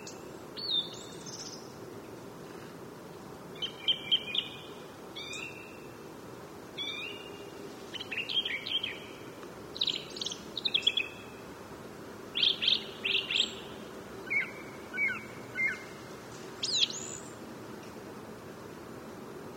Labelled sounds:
Song Thrush (Turdus philomelos)
- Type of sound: song